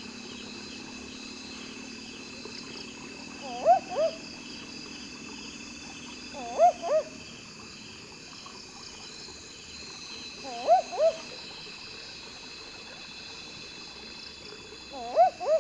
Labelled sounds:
Barking Owl (Ninox connivens)
- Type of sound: song